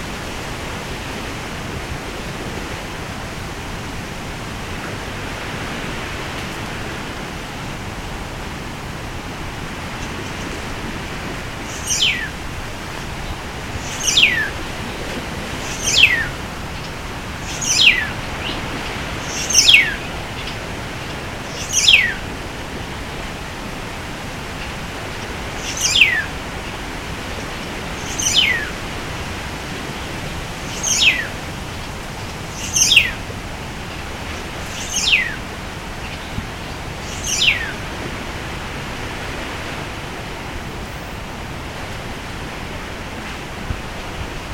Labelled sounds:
Island Monarch (Monarcha cinerascens)